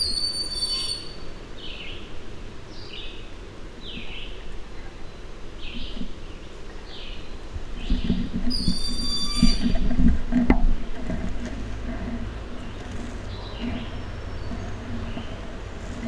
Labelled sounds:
Broad-winged Hawk (Buteo platypterus)
- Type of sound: call, flight call
- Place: Hiawatha National Forest (near Manistique), Schoolcraft County, Michigan, United States
- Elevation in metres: 220
- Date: 2021-07-10 13:00
- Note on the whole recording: Dense forest of hemlock and maples made visualizing difficult, but bird was seen briefly when it flew from one treetop to another at about 1:40 on this recording; pitch of call wobbles during flight making that call distinctive out of the 23 calls on this recording. Red-tailed Hawk was attracted by its repeated calls and was photographed and recorded briefly (on another recording). Two other recordings of this bird have been submitted, XC662649 and XC662651. Weather was sunny and mild